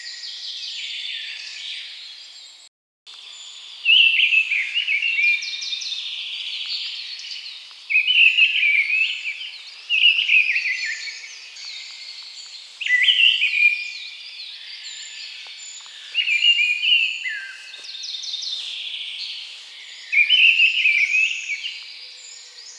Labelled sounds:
Mistle Thrush (Turdus viscivorus)
- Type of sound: song